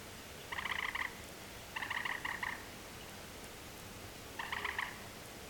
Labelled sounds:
Common Moorhen (Gallinula chloropus)
- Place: Arrondissement de Mulhouse (near Hagenthal-le-Haut), Haut-Rhin, Grand Est, France
- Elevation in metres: 380
- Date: 2024-02-14 02:50